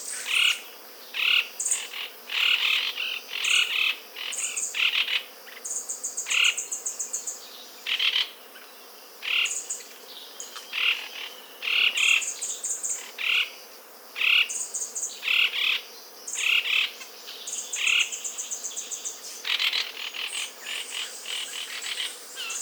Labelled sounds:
Blue Vanga (Cyanolanius madagascarinus)
- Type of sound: call